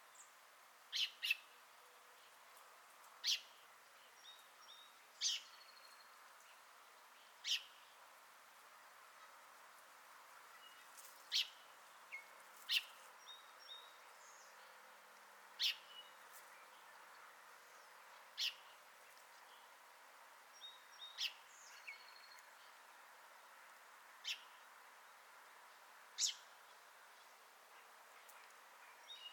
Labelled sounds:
American Robin (Turdus migratorius)
- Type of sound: begging call